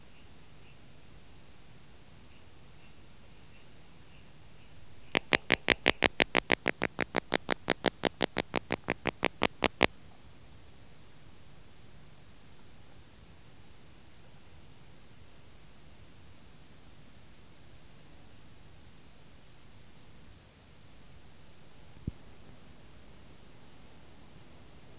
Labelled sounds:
Poecilimon izmirensis
- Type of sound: calling song
- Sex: male
- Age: adult
- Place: Manisa, Sipil Dagh Milli Parki (ca. 5 km südl. Manisa) (27° 26' E, 38° 33' N), elev. 1200 m, coll. K.-G. Heller, location: loc_HEL00003, Turkey
- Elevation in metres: 1200
- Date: 2000-06-15
- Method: studio recording
- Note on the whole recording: original filename: POIZ0003.wav